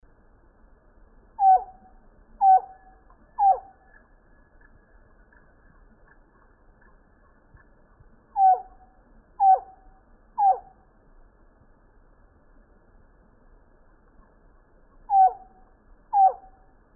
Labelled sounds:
Amazonian Antpitta (Hylopezus berlepschi)
- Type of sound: song
- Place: Carajás National Park - Parauapebas - Pará - Brasíl, Brazil
- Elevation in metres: 240
- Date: 2017-05-13 11:30